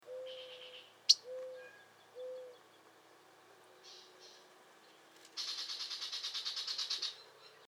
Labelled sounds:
Painted Bunting (Passerina ciris)
- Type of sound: call
- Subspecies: pallidior
- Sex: female
- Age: adult
- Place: San Bernardino National Wildlife Refuge, Cochise County, Arizona, United States
- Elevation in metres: 1100
- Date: 2022-08-13 10:37
- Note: one call from migrant adult female, a minor rarity or rare, regular migrant here